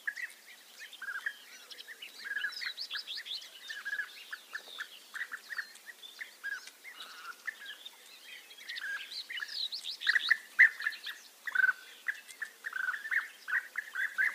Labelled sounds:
European Bee-eater (Merops apiaster)